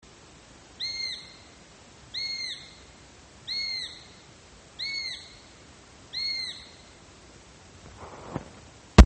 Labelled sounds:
Eurasian Sparrowhawk (Accipiter nisus)
- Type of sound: begging call
- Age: juvenile
- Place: Fagersta Municipality, Västmanlands län, Sweden
- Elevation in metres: 120
- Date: 2020-08-03 14:00